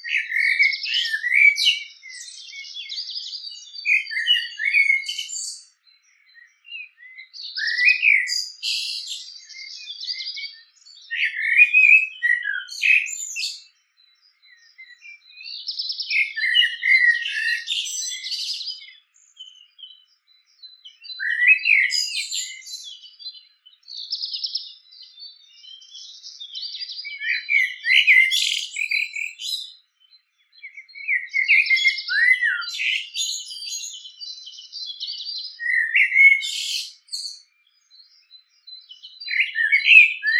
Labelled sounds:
Common Blackbird (Turdus merula)
- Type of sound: song